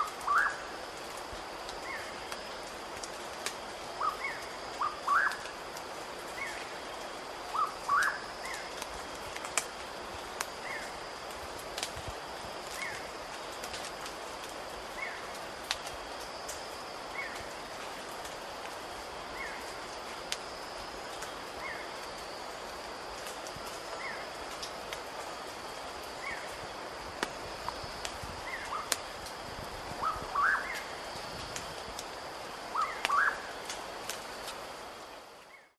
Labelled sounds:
Pauraque (Nyctidromus albicollis)
- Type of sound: song